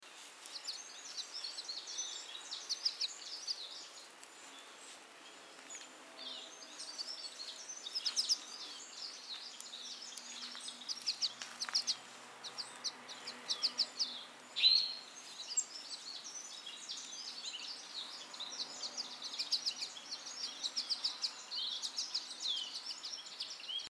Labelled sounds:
Cape Siskin (Crithagra totta)
- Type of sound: call
- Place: Harold Porter Botanical garden, Betty's Bay, Western Cape, South Africa
- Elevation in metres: 40
- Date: 2019-11-19 10:49